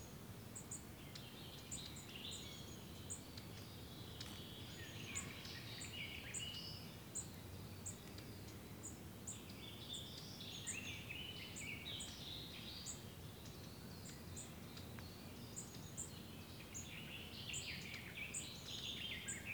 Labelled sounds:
Long-tailed Tit (Aegithalos caudatus)